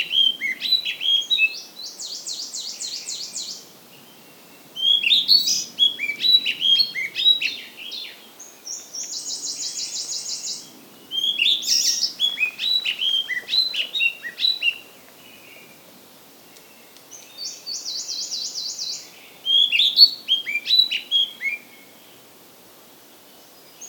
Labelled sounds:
Green-backed Flycatcher (Ficedula elisae)
- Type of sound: song